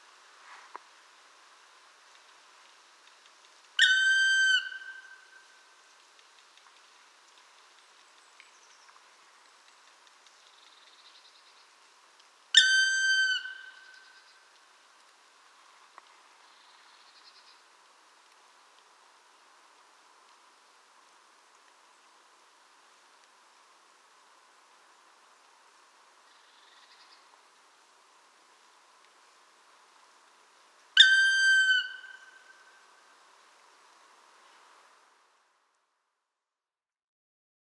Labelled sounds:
Black Woodpecker (Dryocopus martius)